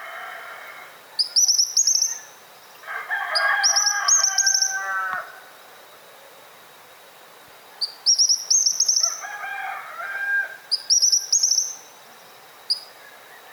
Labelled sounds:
Tropical Kingbird (Tyrannus melancholicus)
- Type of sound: song